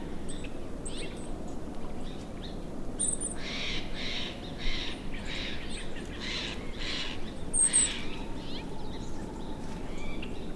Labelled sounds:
Golden-crowned Kinglet (Regulus satrapa)